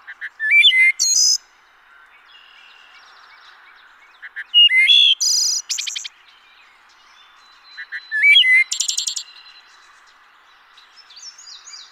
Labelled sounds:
Wood Thrush (Hylocichla mustelina)
- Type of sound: song